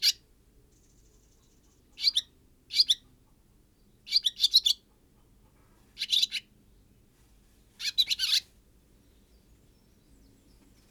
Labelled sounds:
Barn Swallow (Hirundo rustica)
- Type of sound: song
- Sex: male
- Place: Ryedale District (near Helperthorpe), North Yorkshire, England, United Kingdom
- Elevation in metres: 80
- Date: 2011-08-08 08:10